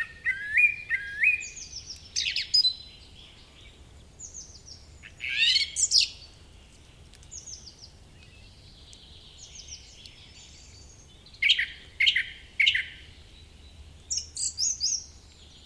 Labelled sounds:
Song Thrush (Turdus philomelos)
- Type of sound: song